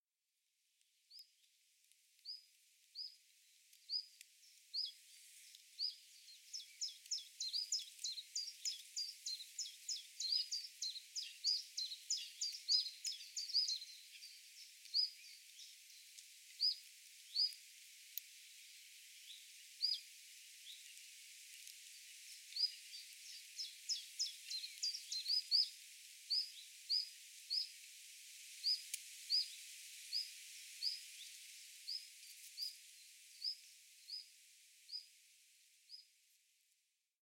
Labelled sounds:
Common Chiffchaff (Phylloscopus collybita)
- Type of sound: call
- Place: Gendringen, Oude IJsselstreek, Gelderland, Netherlands
- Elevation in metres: 10
- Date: 2017-04-17 13:56